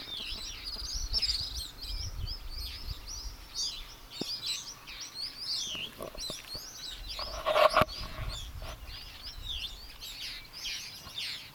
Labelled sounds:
South African Cliff Swallow (Petrochelidon spilodera)
- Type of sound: call